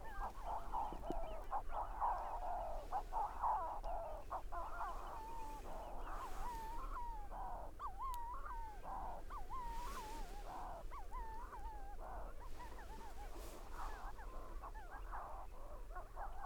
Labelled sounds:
Manx Shearwater (Puffinus puffinus)
- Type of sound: song
- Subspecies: puffinus
- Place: Marloes and St. Brides, Pembrokeshire, Wales, United Kingdom
- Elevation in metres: 30
- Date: 2016-05-16 23:43